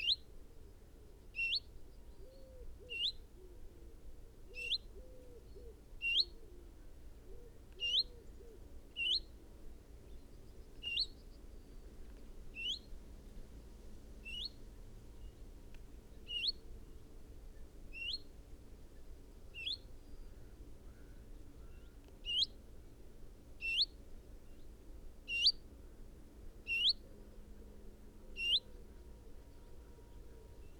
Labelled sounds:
Willow Warbler (Phylloscopus trochilus)
- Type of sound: call